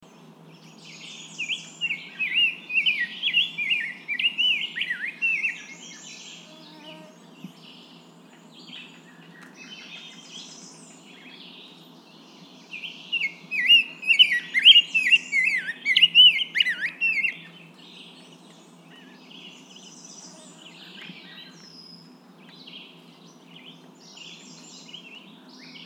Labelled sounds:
Rose-breasted Grosbeak (Pheucticus ludovicianus)
- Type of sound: song
- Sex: male
- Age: adult
- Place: Skinner State Park (near Hadley), Hampshire County, Massachusetts, United States
- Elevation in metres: 280
- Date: 2019-05-31 08:30